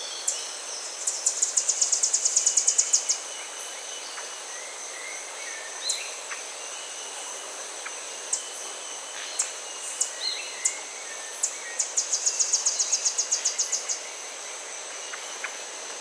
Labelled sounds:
Golden-hooded Tanager (Stilpnia larvata)
- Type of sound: call, song
- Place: Rio Claro reserve, San Francisco, Antioquia, Colombia
- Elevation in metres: 320
- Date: 2018-07-11 16:00